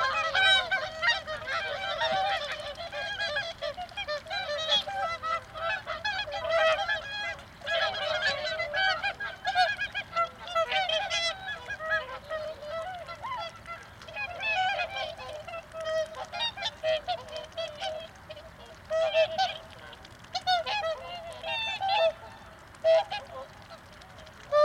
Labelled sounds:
Whooper Swan (Cygnus cygnus)